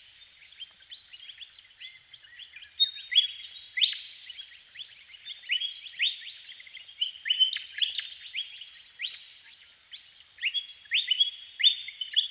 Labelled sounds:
Willie Wagtail (Rhipidura leucophrys)
- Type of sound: song